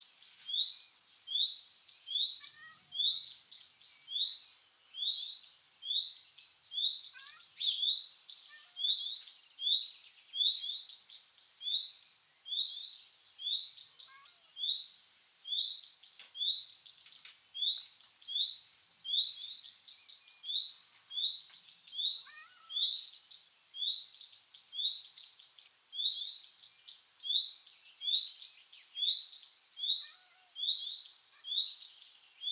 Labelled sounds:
Common Redstart (Phoenicurus phoenicurus)
- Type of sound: call
- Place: Castellane, Alpes-de-Haute-Provence, Provence-Alpes-Côte d'Azur, France
- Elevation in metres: 900
- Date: 2019-07-09 07:00
- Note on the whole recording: I heared it for several days